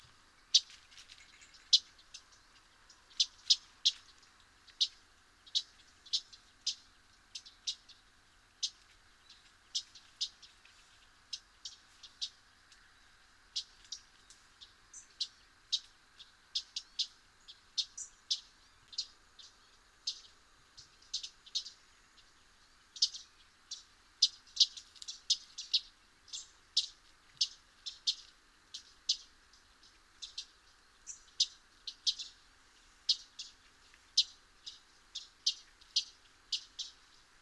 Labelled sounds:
Common Yellowthroat (Geothlypis trichas)
- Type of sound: call
- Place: Topolobampo, Ahome, Sinaloa, Mexico
- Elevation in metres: 0
- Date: 2020-01-13 09:00